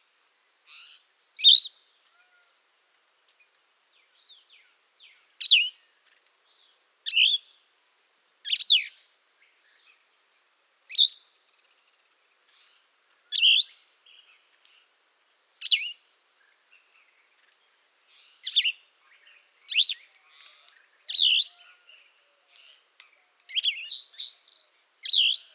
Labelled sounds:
Cassin's Vireo (Vireo cassinii)
- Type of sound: song